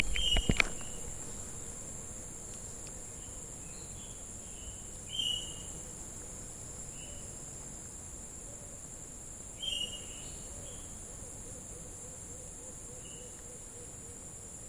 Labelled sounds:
Micronesian Starling (Aplonis opaca)
- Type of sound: call
- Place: Dohlen Kahmar, Micronesia
- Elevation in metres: 95
- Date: 2010-11-27